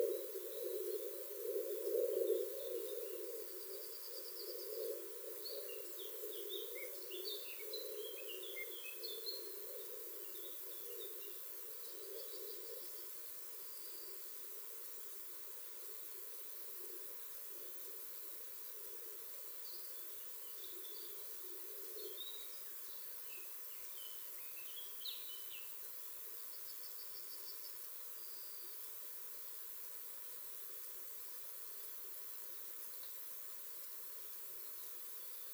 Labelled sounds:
Eurasian Blackcap (Sylvia atricapilla)
- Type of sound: song